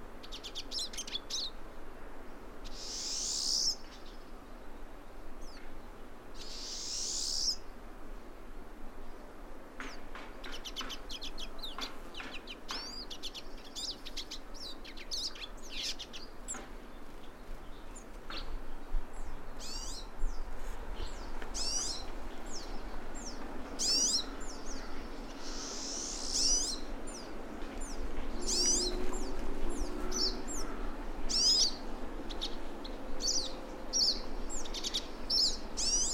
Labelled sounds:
Pine Siskin (Spinus pinus)